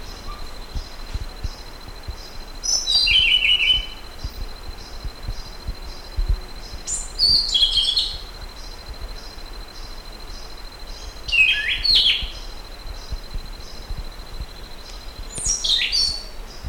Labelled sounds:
Pale-eyed Thrush (Turdus leucops)